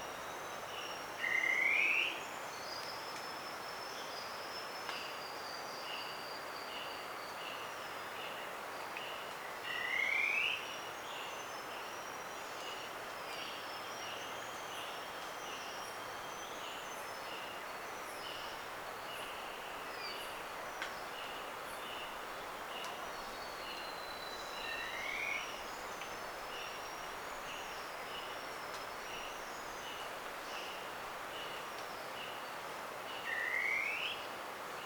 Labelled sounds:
Streaked Wren-Babbler (Gypsophila brevicaudata)